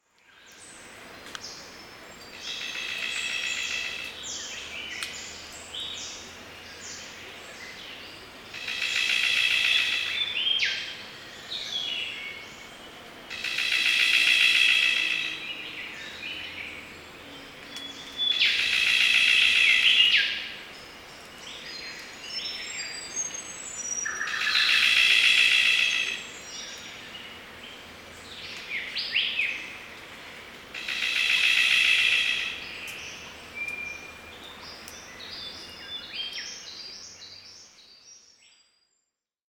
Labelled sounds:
Golden Bowerbird (Prionodura newtoniana)
- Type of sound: song
- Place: Mount Hypipamee NP, Atherton Tableland Qld, Australia
- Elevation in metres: 1000
- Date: 2013-11-21 09:00
- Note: Advertising call made with male perched near to bower